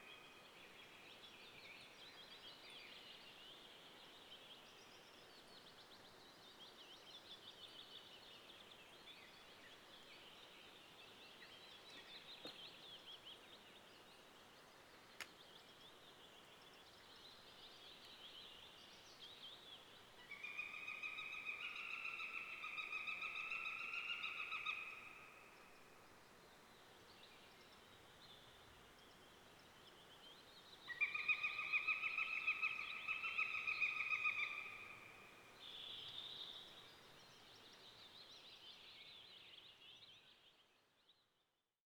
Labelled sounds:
Northern Goshawk (Accipiter gentilis)
- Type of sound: call